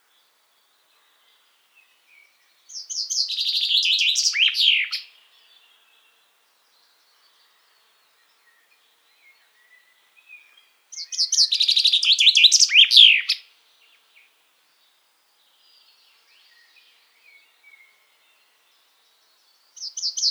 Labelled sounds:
Common Chaffinch (Fringilla coelebs)
- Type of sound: song